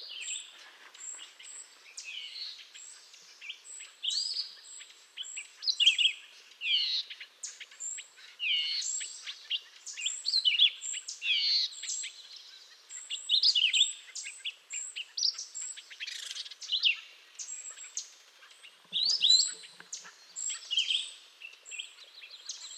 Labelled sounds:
Canada Jay (Perisoreus canadensis)
- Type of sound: call